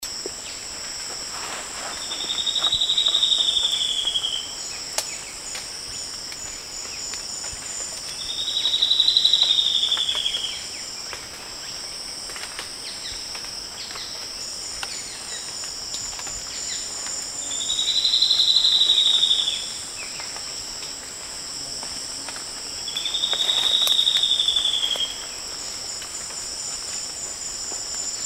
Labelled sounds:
Spot-winged Antbird (Myrmelastes leucostigma)
- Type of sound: song
- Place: San Lorenzo, Loreto, Peru
- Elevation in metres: 160
- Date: 2013-06-11 13:00
- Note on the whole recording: song of a male